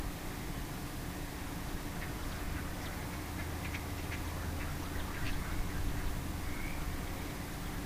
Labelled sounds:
Northern Shoveler (Spatula clypeata)
- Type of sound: call, flight call, nocturnal flight call
- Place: Rochefort, Charente-Maritime, Nouvelle-Aquitaine, France
- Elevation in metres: 10
- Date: 2024-03-15 03:00